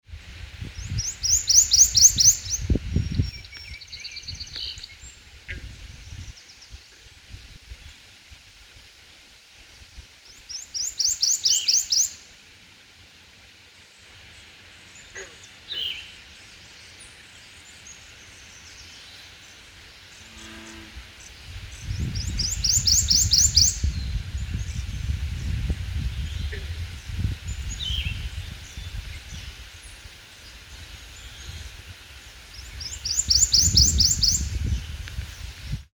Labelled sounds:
Prothonotary Warbler (Protonotaria citrea)
- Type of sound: song
- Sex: male
- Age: adult
- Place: Central Elgin (near Sparta), Elgin County, Ontario, Canada
- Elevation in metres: 190
- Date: 2020-06-14 08:30
- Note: Some noise cancellation applied. Bird on territory, chasing away other birds aggressively